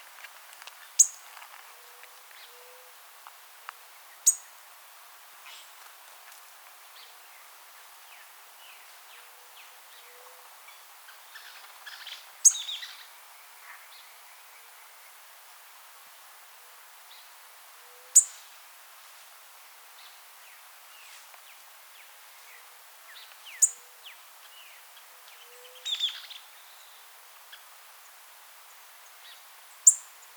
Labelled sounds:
Grey Pileated Finch (Coryphospingus pileatus)
- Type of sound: call
- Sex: male
- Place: Mana Dulce, Cundinamarca, Colombia
- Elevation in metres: 380
- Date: 2020-03-03 17:00